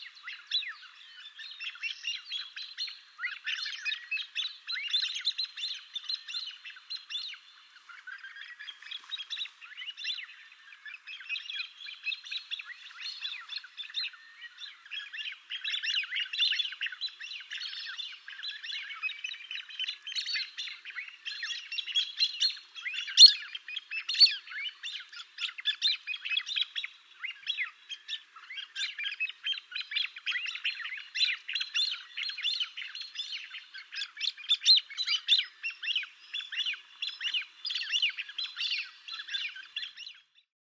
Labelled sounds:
Grey-winged Francolin (Scleroptila afra)
- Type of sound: call